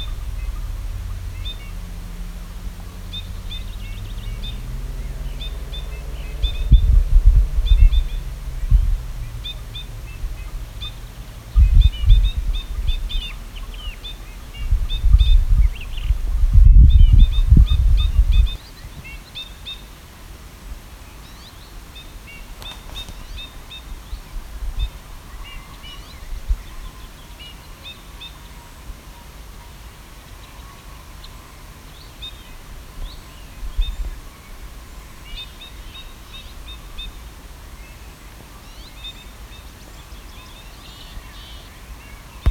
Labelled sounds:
Two-barred Crossbill (Loxia leucoptera)
- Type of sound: call